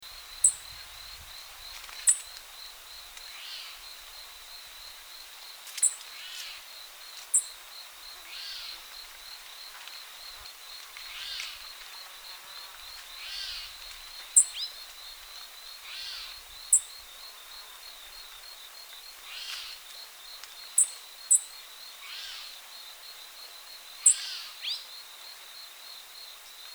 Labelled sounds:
Baird's Junco (Junco bairdi)
- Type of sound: call
- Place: Sierra Las Pirras, Baja California Sur, Mexico
- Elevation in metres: 1200
- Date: 2015-05-01 09:13